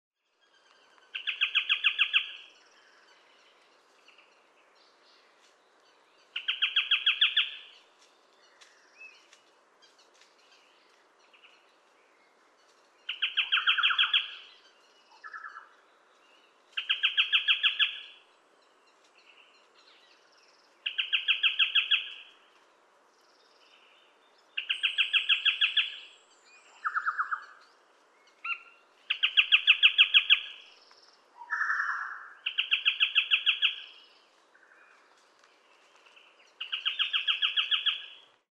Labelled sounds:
Ochre-flanked Tapaculo (Eugralla paradoxa)